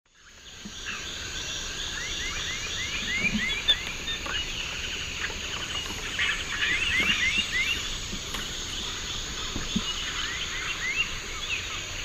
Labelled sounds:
Citron-bellied Attila (Attila citriniventris)
- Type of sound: call, song
- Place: Orellana: Laguna Añangu ('Napo Wildlife Center'), s-bank Río Napo, Ecuador
- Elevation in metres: 235